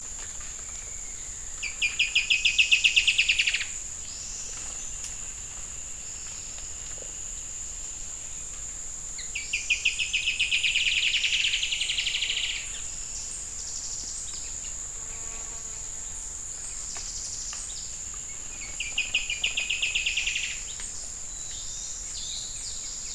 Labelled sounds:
Pygmy Antwren (Myrmotherula brachyura)
- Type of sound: song
- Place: km 88 area, Bolivar 100 -, Venezuela
- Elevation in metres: 200
- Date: 2002-07-25 08:30